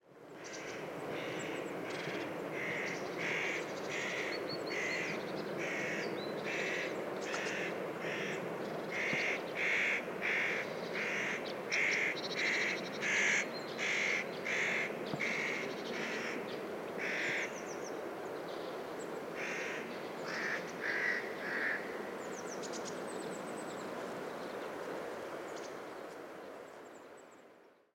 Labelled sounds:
Spotted Nutcracker (Nucifraga caryocatactes)
- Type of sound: call
- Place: Landsort, Nynäshamn Municipality, Stockholms län, Sweden
- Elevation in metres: 10
- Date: 2023-11-12 11:00